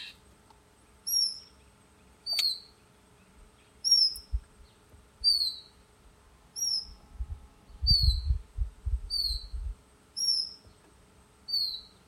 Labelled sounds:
Arnot's Chat (Myrmecocichla arnotti)
- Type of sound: call
- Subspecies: arnotti
- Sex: female, male
- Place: Kruger Park (near Kruger National Park), Mopani, Limpopo, South Africa
- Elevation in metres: 400
- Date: 2021-02-18 16:30